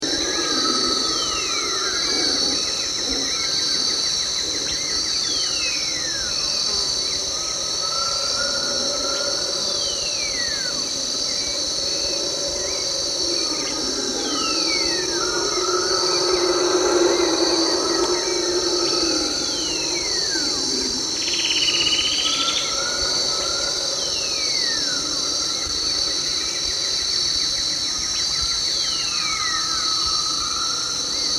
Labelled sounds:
Wattled Curassow (Crax globulosa)
- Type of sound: song
- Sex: male
- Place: Río Negro, Beni, Beni, Bolivia
- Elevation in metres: 150
- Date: 2001-08-26 6:29
- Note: Sang from roosting tree. Along a small stream in Varzea forest 10 km east of Rio Beni